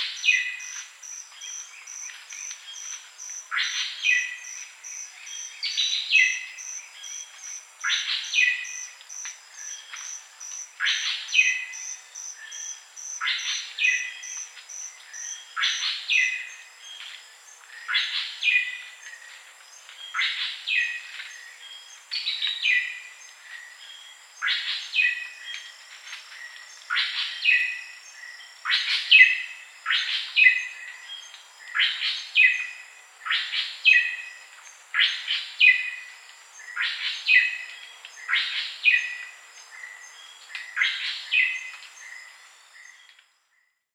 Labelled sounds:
Greater Racket-tailed Drongo (Dicrurus paradiseus)
- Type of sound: call